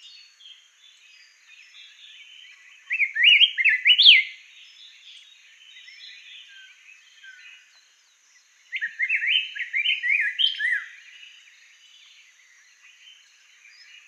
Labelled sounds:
Yellow Grosbeak (Pheucticus chrysopeplus)
- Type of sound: song